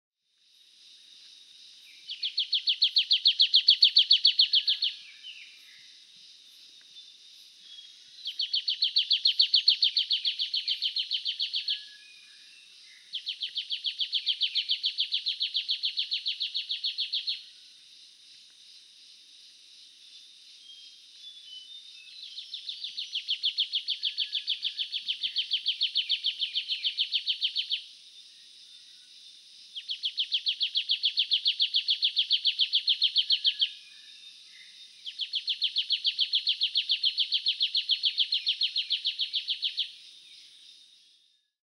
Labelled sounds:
Black-eared Shrike-babbler (Pteruthius melanotis)
- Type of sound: song
- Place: Telecom loop. Fraser's Hill (Bukit Fraser), Pahang, Malaysia
- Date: 2014-05-25 08:15